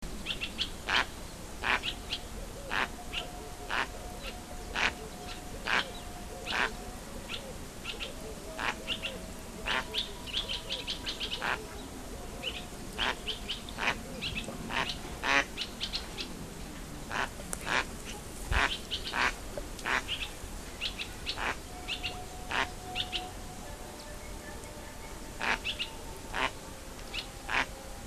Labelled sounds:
African Black Duck (Anas sparsa)
- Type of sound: Call
- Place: Akaki river, Addis Ababa, Ethiopia
- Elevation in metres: 2330
- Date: 2009-11-25 10:50
- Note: Femail Duck with 7 fledgings swimming together